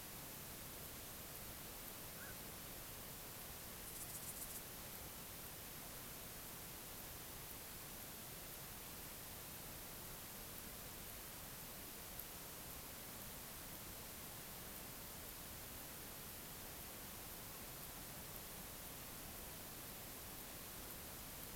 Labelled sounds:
Black-crowned Night Heron (Nycticorax nycticorax)
- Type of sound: nocturnal flight call
- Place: EIN Alta Garrotxa - Cingles de Gitarriu, Spain
- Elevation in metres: 950
- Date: 2020-09-01 00:55